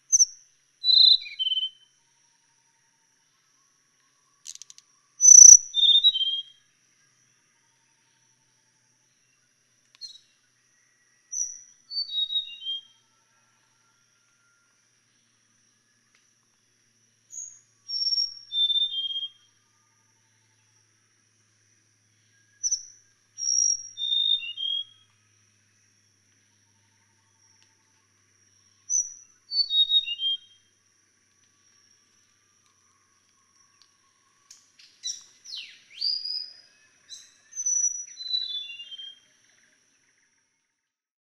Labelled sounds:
Grey-chested Jungle Flycatcher (Cyornis umbratilis)
- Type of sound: song